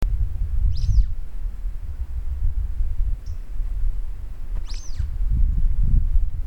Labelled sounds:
Sulphur-bellied Flycatcher (Myiodynastes luteiventris)
- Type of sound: call
- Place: Aliso Springs, Pima County, Arizona, United States
- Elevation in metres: 1700
- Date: 2016-06-09 16:30